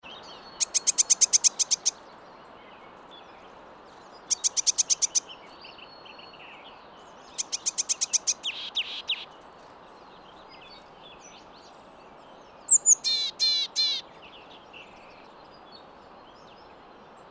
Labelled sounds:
Willow Tit (Poecile montanus)
- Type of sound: call
- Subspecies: baicalensis
- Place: Kabansky District, Buryatiya Republits, Russian Federation
- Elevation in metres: 900
- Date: 2019-07-06 06:00